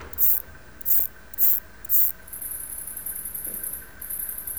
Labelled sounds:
Two-toothed Bush-cricket (Thyreonotus bidens)
- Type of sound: calling song
- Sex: male
- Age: adult
- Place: Jaen, Torre del Vinagre, Guadalquivir, N Cazorla, Spain
- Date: 1980-09-21
- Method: studio recording
- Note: Filename: thbi8001_125.wav; light: position-detection lamp; tape no.: R80-6